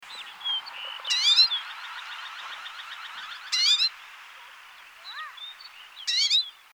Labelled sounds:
Arctic Redpoll (Acanthis hornemanni)
- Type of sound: call
- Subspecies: exilipes
- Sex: male
- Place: Point Barrow (base of) North Slope, Alaska, United States
- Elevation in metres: 0
- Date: 2015-06-15 14:52
- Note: Calling at a nest in a wooded structure c.2m off the ground. Same bird as XC276907